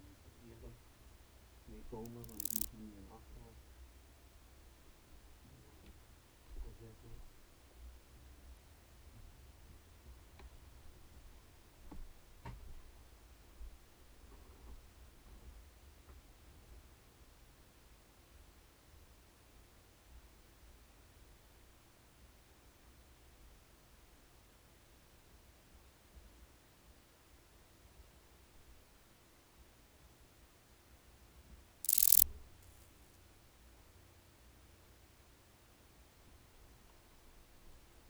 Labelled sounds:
Tropidopola cylindrica
- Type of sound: calling song